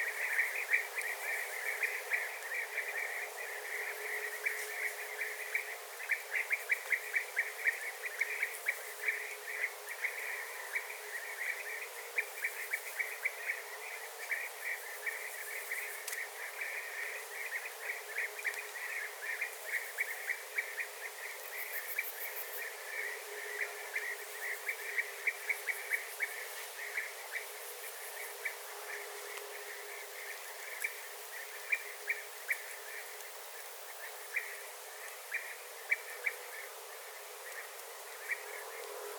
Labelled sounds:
European Bee-eater (Merops apiaster)
- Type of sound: flight call